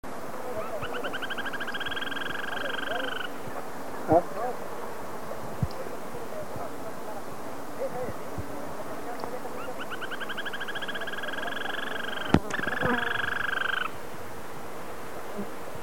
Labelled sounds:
Cinereous-breasted Spinetail (Synallaxis hypospodia)
- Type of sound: song
- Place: near Laguna Azul, Cajamarca, Peru
- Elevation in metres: 1100
- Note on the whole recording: first evidence for a population in upper Maranon Valley; nearest population near Rioja